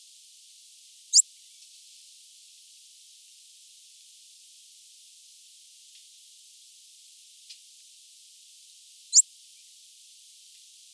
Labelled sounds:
Glacier Finch (Idiopsar speculifer)
- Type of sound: call